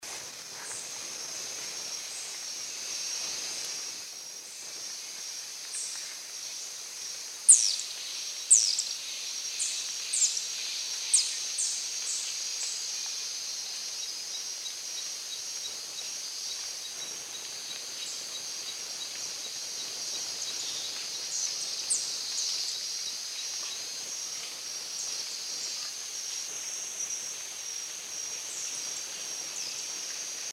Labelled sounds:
Band-rumped Swift (Chaetura spinicaudus)
- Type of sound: call, subsong
- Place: Estação Ecológica de Murici, Murici, Alagoas, Brazil
- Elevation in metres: 550
- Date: 2018-03-31 11:30
- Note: DCB 748-15